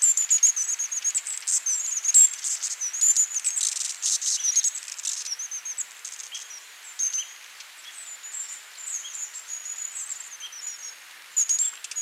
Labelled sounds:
Green-backed Firecrown (Sephanoides sephaniodes)